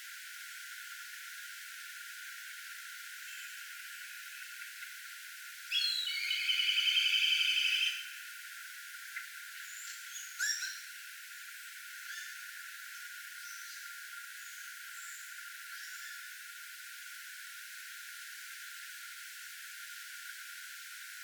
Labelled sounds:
Black Kite (Milvus migrans)
- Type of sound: call